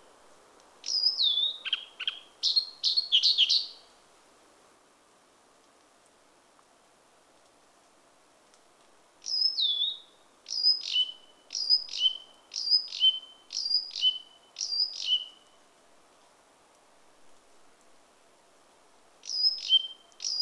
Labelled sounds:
Blyth's Reed Warbler (Acrocephalus dumetorum)